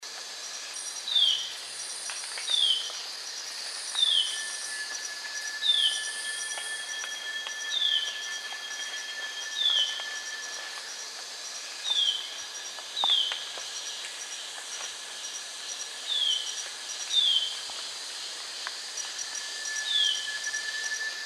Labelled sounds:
Alagoas Antwren (Myrmotherula snowi)
- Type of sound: song
- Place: Estação Ecológica de Murici, Murici, Alagoas, Brazil
- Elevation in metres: 600
- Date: 2018-03-01 9:40